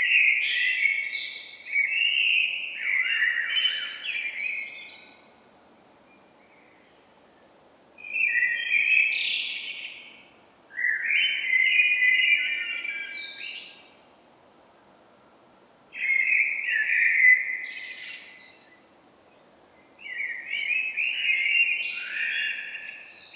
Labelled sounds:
Common Blackbird (Turdus merula)